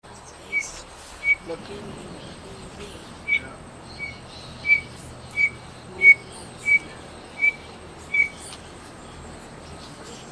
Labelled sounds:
Stripe-breasted Wren (Cantorchilus thoracicus)
- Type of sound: call, song
- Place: La Tirimbina Lodge, Costa Rica
- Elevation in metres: 100
- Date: 2012-07-11
- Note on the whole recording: A pair seen in the orchard behind the lodge